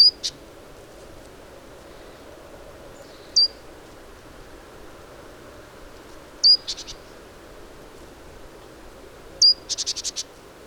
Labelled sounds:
Great Tit (Parus major)